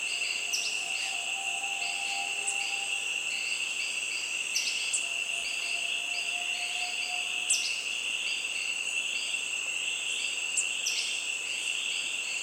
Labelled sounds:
Painted Tody-Flycatcher (Todirostrum pictum)
- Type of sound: call
- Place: Boven Suriname, Sipaliwini, Suriname
- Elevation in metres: 80
- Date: 2019-02-21 00:00